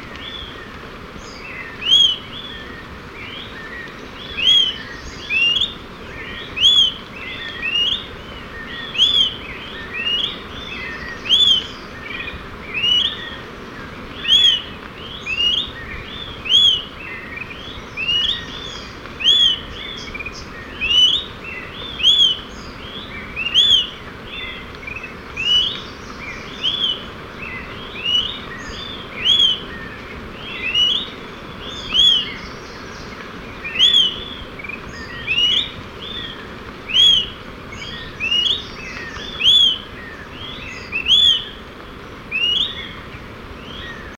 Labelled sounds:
Smoke-colored Pewee (Contopus fumigatus)
- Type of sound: dawn song